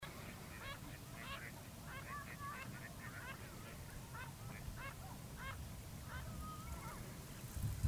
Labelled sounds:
Little Cormorant (Microcarbo niger)
- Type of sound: flight call
- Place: saldi pond, India
- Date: 2012-01-16